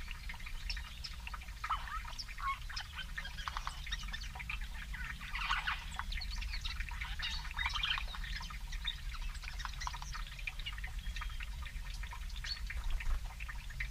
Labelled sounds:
Eurasian Jay (Garrulus glandarius)
- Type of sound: song